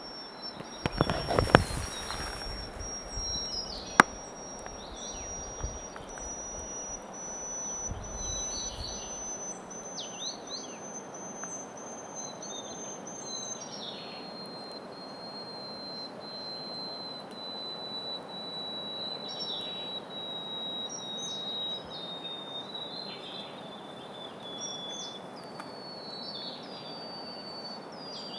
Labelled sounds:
Yellow-bellied Bush Warbler (Horornis acanthizoides)
- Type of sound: song
- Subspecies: concolor
- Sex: male
- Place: Taiwan, Chiayi County, Taiwan Province
- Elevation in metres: 2900
- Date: 2020-05-26 07:15
- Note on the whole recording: Interesting song version with the usually trembling second part turned into a dropping continuous notes opposite of the usual rising continuous notes in the 1st part